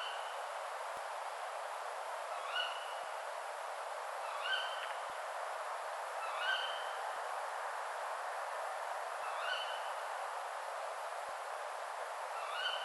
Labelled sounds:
Tawny Owl (Strix aluco)
- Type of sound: call